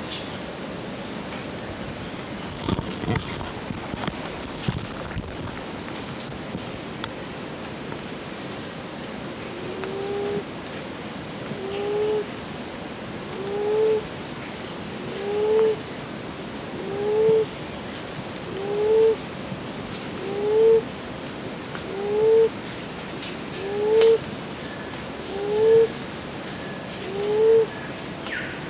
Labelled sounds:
Common Emerald Dove (Chalcophaps indica)
- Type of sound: song